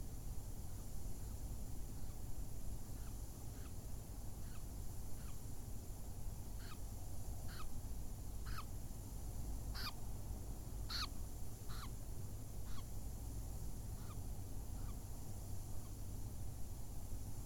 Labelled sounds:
Common Snipe (Gallinago gallinago)
- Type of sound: call, flight call, nocturnal flight call
- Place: Filey, North Yorkshire, England, United Kingdom
- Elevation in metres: 40
- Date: 2020-11-27 22:10